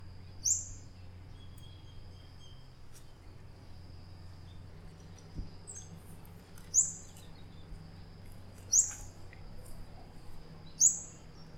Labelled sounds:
Scarlet-backed Flowerpecker (Dicaeum cruentatum)
- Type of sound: call
- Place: Suthep (near Chiang Mai), Mueang Chiang Mai District, Chiang Mai, Thailand
- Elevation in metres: 340
- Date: 2023-11-11 10:30